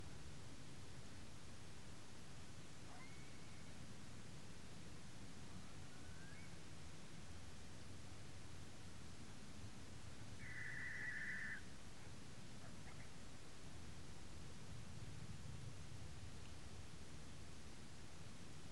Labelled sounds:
Western Barn Owl (Tyto alba)
- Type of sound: nocturnal flight call
- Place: Ballyvoge, Cork, County Cork, Ireland
- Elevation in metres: 20
- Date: 2022-08-31 02:00